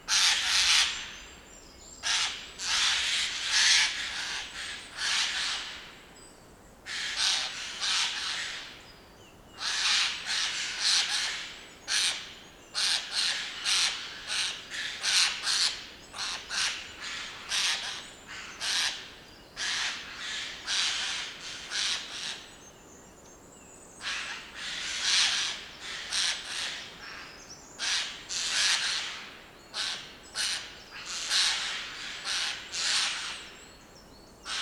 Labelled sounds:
Eurasian Jay (Garrulus glandarius)
- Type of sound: call